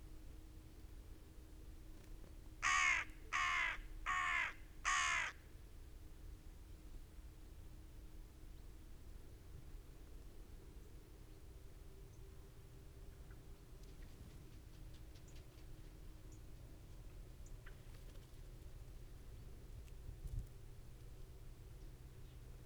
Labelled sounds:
Carrion Crow (Corvus corone)
- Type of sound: call
- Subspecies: corone
- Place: Ryedale District (near West Lutton), North Yorkshire, England, United Kingdom
- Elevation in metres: 100
- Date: 2022-01-15 08:24